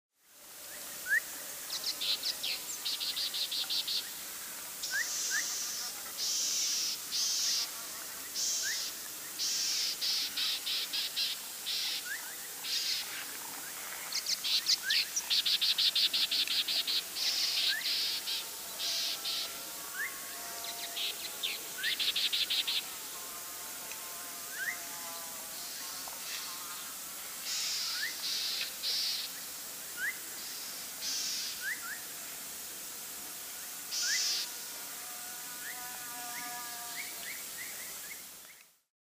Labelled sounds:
Black-tailed Gnatcatcher (Polioptila melanura)
- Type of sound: call
- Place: Clark's Dry Lake, Borrego Springs, San Diego County, California, United States
- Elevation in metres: 170
- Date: 2017-02-03 09:07